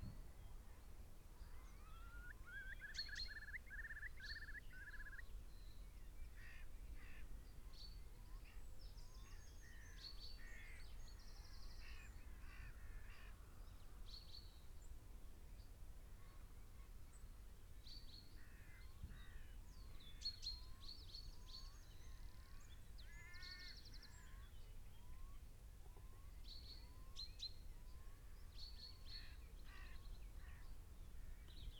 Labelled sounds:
Eurasian Curlew (Numenius arquata)